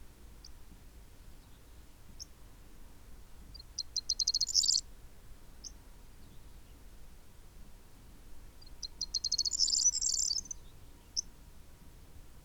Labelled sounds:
Corn Bunting (Emberiza calandra)